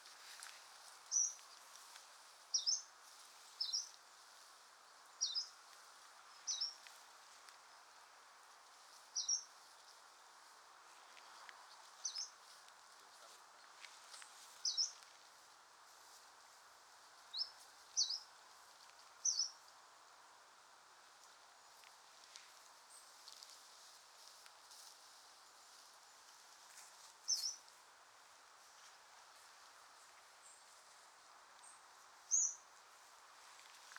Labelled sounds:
Hume's Leaf Warbler (Phylloscopus humei)
- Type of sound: call
- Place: El Prat Airport, Barcelona, Catalunya, Spain
- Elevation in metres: 0
- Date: 2018-11-24 09:30